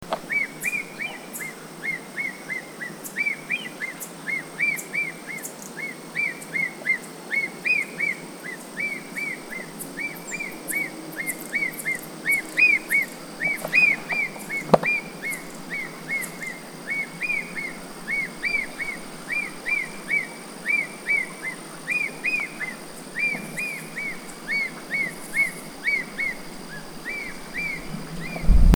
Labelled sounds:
Ornate Hawk-Eagle (Spizaetus ornatus)
- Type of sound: song
- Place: Bela Vista do Toldo, State of Santa Catarina, Brazil
- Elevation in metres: 750
- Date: 2016-03-14 11:00
- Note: FCF1622 - Fonoteca Casa da Floresta